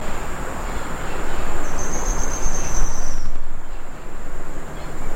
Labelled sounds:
White-bellied Piculet (Picumnus spilogaster)
- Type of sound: song
- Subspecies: spilogaster
- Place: Abary Creek, 65km SE Georgetown, Guyana
- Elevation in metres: 0
- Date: 2010-03-22 08:50